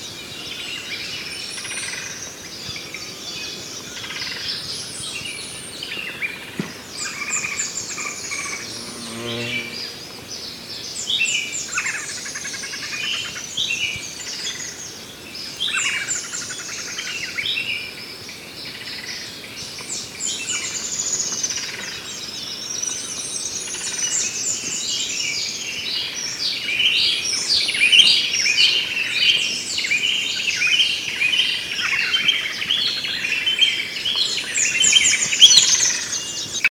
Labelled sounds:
Golden-headed Quetzal (Pharomachrus auriceps)
- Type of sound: call
- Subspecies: auriceps
- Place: Pichincha: turnoff to Mindo, Ecuador
- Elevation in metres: 1700
- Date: 1990-12-02 6:05